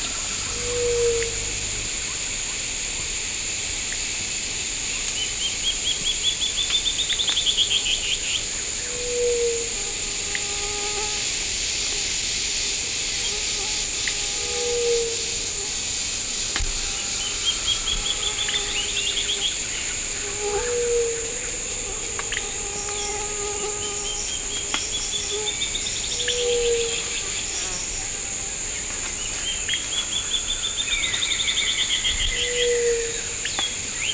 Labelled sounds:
Grey-fronted Dove (Leptotila rufaxilla)
- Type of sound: call
- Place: Noel Kempff Mercado National Park, Flor de Oro, Bolivia
- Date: 2002-11-05 08:10
- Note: calls. Habitat: Evergreen lowland forest, Terra firme forest, Forest edge. Ref: NKM13A280